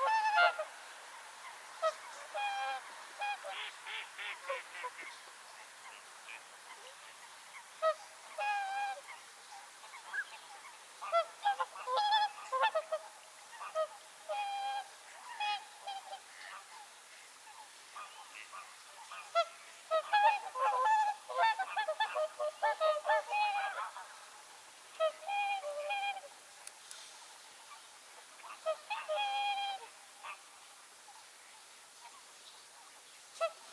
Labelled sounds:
Whooper Swan (Cygnus cygnus)